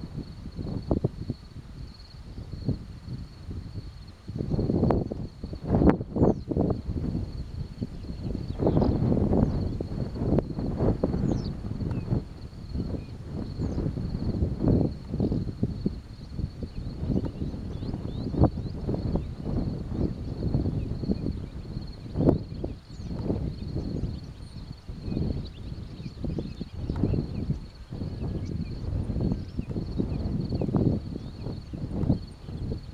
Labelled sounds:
Whinchat (Saxicola rubetra)
- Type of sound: song